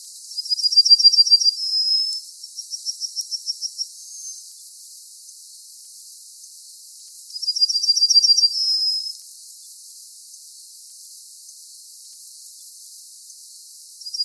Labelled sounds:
Yellowhammer (Emberiza citrinella)
- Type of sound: song
- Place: Casteide-Doat, Pyrénées-Atlantiques, Aquitaine, France
- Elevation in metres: 260
- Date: 2014-07-02 11:00
- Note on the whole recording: 2 birds singing together